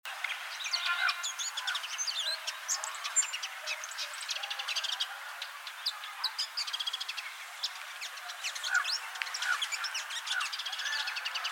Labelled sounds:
Hunter's Sunbird (Chalcomitra hunteri)
- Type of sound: song
- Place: Borena, Oromia, Ethiopia
- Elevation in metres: 1600
- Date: 2015-01-18 15:18
- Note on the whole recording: Singing individual in full female plumage (juvenile male?)